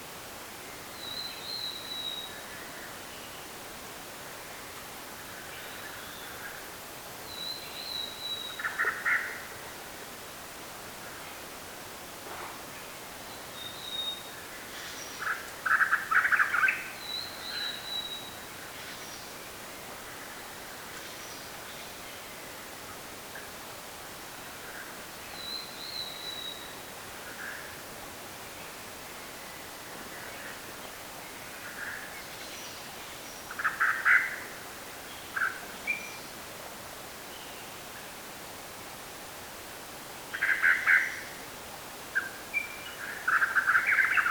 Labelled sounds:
Little Greenbul (Eurillas virens)
- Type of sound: song